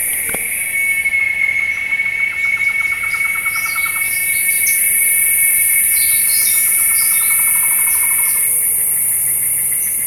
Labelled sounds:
Black-headed Trogon (Trogon melanocephalus)
- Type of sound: song
- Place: Carara National Park, Puntarenas Province, Costa Rica
- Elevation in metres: 20
- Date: 2020-03-03 10:00